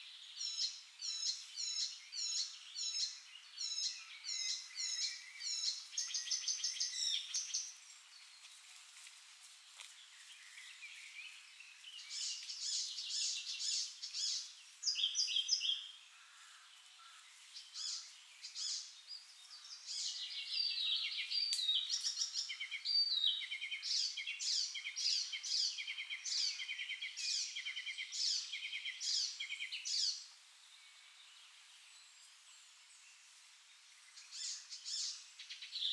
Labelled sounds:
Icterine Warbler (Hippolais icterina)
- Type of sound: song